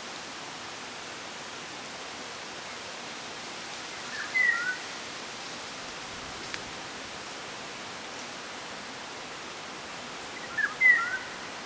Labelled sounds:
Eurasian Golden Oriole (Oriolus oriolus)
- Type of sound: song